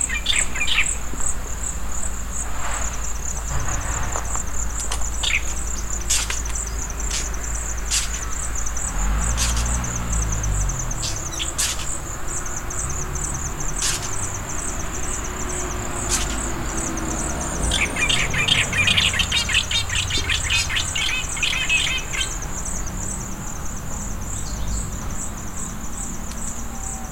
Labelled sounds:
Fork-tailed Drongo (Dicrurus adsimilis)
- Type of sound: alarm call